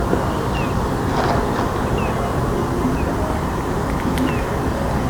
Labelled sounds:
Eurasian Dotterel (Charadrius morinellus)
- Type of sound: alarm call, call, flight call
- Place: Hyères, Var, Provence-Alpes-Côte d'Azur, France
- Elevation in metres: 0
- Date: 2017-08-23 19:00